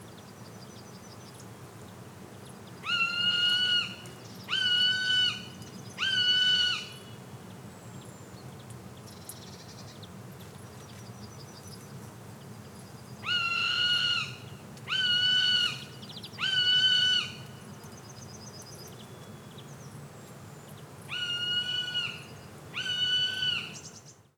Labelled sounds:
Common Buzzard (Buteo buteo)
- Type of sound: begging call